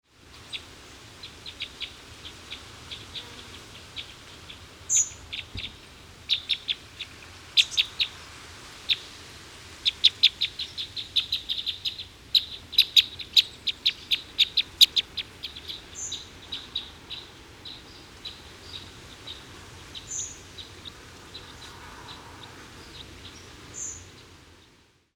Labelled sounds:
Two-barred Crossbill (Loxia leucoptera)
- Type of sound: call
- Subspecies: bifasciata
- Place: Ellekrattet, Grenen, Skagen, Frederikshavn Municipality, North Denmark Region, Denmark
- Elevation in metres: 0
- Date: 2019-08-07 09:00
- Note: Contact calls from a small flock on migration. Two Primo EM172 in a 60 cm aluminium (light reflector) parabola to MixPre-3